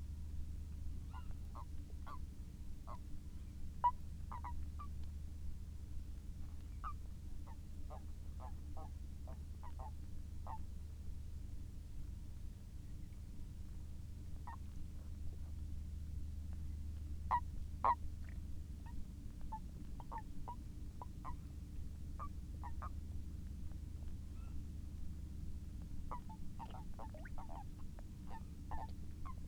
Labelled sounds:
Common Toad (Bufo bufo)
- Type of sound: advertisement call